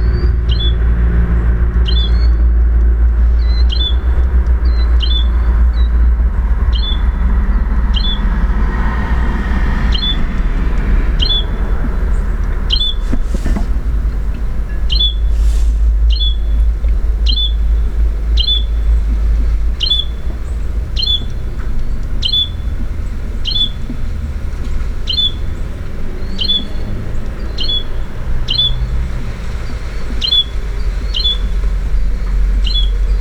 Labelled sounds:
Northern Mockingbird (Mimus polyglottos)
- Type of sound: song